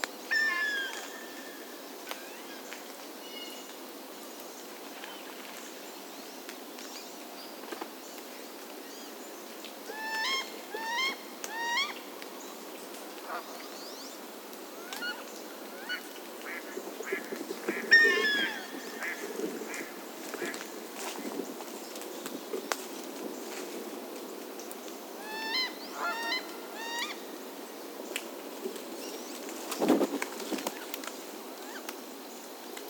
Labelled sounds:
Wood Duck (Aix sponsa)